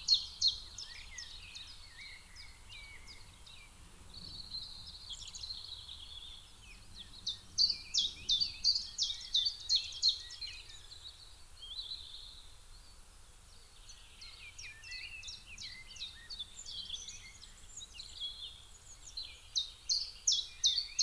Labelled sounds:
Common Chiffchaff (Phylloscopus collybita)
- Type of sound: song